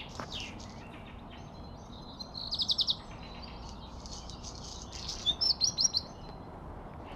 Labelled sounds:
Black Redstart (Phoenicurus ochruros)
- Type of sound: song
- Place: Mykolaiv, Mykolaivs'kyi district, L'vivs'ka oblast, Ukraine
- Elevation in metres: 280
- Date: 2023-04-28 06:00